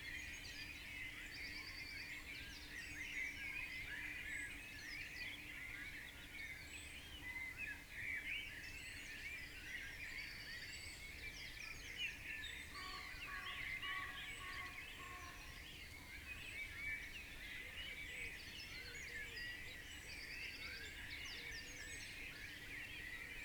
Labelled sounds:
Carrion Crow (Corvus corone)
- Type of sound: call